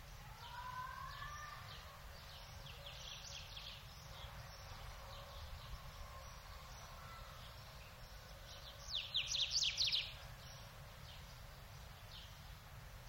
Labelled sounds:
House Bunting (Emberiza sahari)
- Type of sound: song